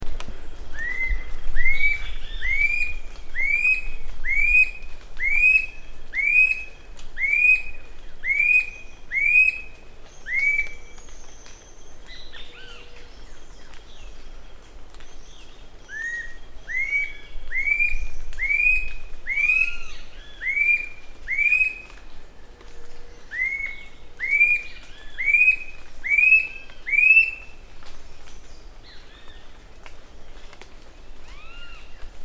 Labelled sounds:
Grey-hooded Attila (Attila rufus)
- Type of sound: song
- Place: Reserva Ecológica de Guapi Açu (REGUA), RJ, Brazil
- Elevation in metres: 30
- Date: 2014-08-06 06:37
- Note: Typical song from bird along Brown Trail north of main wetlands. Same individual as in earlier cuts, but several minutes after playback had been used